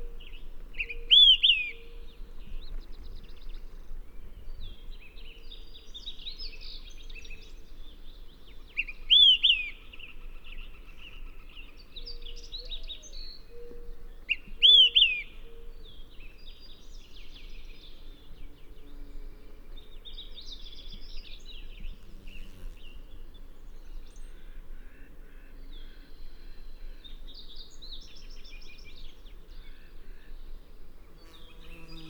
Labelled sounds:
Olive-sided Flycatcher (Contopus cooperi)
- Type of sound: song